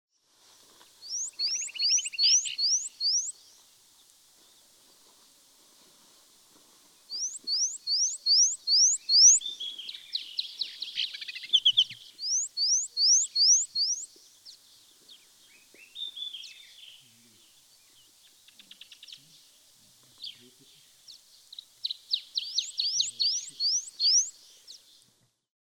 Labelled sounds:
Cape Penduline Tit (Anthoscopus minutus)
- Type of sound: song
- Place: Namibgrens guest farm, Namibia
- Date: 2016-11-06 6:30